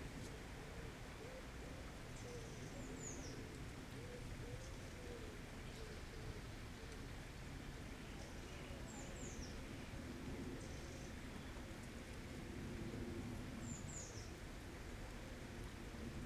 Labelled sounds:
European Green Woodpecker (Picus viridis)
- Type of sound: song